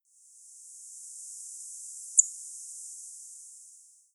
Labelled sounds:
Song Thrush (Turdus philomelos)
- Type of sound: flight call
- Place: Tychy Hetmańska (near Tychy), Tychy, śląskie, Poland
- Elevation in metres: 260
- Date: 2019-03-23 23:00